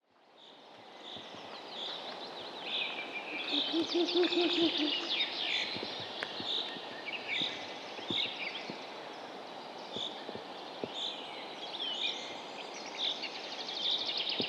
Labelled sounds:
Ural Owl (Strix uralensis)
- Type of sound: song
- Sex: male
- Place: Põlendmaa, Pärnu City, Pärnu County, Estonia
- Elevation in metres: 20
- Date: 2023-05-11 06:00